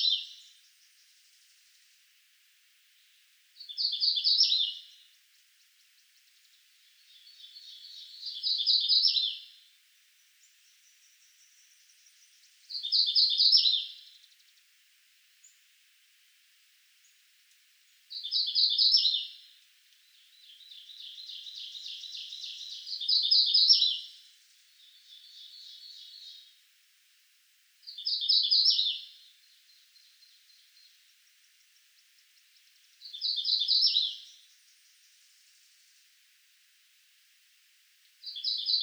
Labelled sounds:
Magnolia Warbler (Setophaga magnolia)
- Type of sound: song